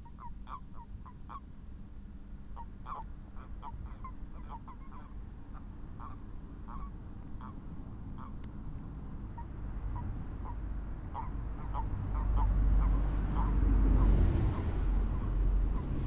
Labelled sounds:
Common Toad (Bufo bufo)
- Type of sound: advertisement call